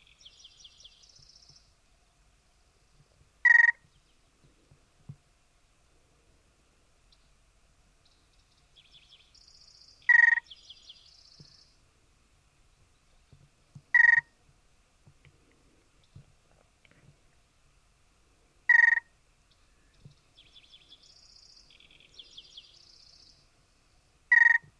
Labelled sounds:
Swinhoe's Rail (Coturnicops exquisitus)
- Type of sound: song